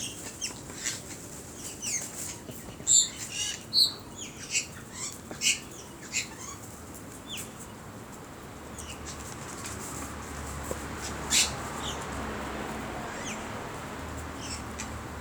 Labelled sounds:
Common Myna (Acridotheres tristis)
- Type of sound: song